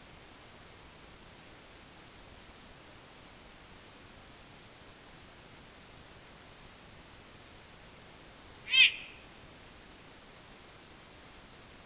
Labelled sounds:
Long-eared Owl (Asio otus)
- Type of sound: Harsh call